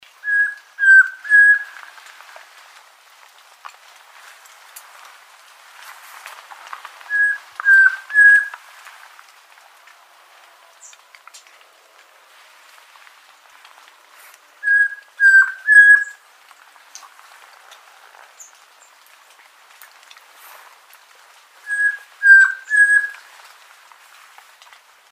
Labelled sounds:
Rusty-tinged Antpitta (Grallaria przewalskii)
- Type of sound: song
- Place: ECOAN Lodge, Abra Patricia, Peru
- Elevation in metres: 2300
- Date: 2010-12-29